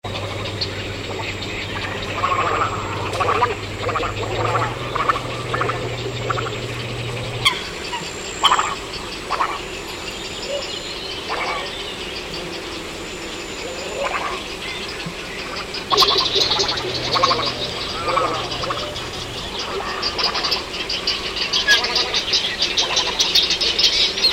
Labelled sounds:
Little Egret (Egretta garzetta)
- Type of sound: call
- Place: Marcaria, Provincia di Mantova, Lombardia, Italy
- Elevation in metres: 20
- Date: 2016-05-22 17:57
- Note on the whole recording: Adults who come to the nest containing the chicks. In the colony nests the Night Heron, Egret and Purple Heron